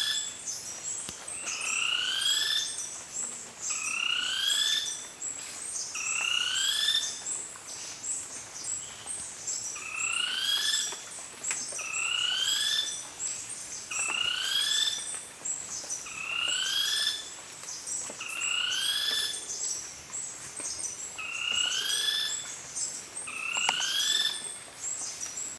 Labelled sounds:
Spillmann's Tapaculo (Scytalopus spillmanni)
- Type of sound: subsong